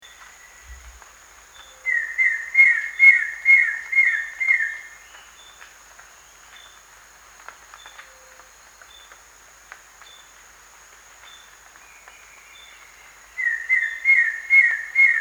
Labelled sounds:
White-shouldered Antbird (Percnostola melanoceps)
- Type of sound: song
- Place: Sabalillo, Loreto, Peru
- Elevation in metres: 100